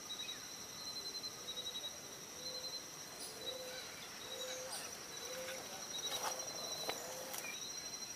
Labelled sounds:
Ruddy Ground Dove (Columbina talpacoti)
- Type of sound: song
- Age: adult
- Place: Fazenda São Miguel, Itajá, Goiás, Brazil
- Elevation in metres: 550
- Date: 2024-01-18 6:18
- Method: in the hand